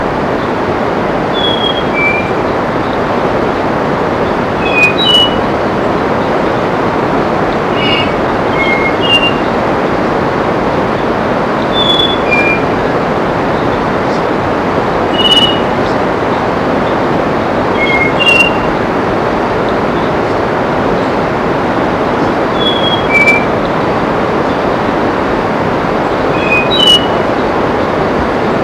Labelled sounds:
Speckled Nightingale-Thrush (Catharus maculatus)
- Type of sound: song
- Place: San Pedro (i.e. Cock of the Rock Lodge), Manu Road (1500-1700), Peru
- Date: 2001-10-13